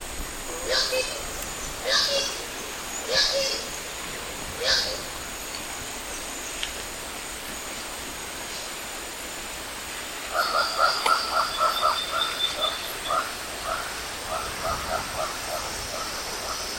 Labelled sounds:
Long-billed Crow (Corvus validus)
- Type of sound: call
- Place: Buli Road, East Halmahera, North Maluku, Indonesia
- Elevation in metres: 550
- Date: 2014-09-20 10:00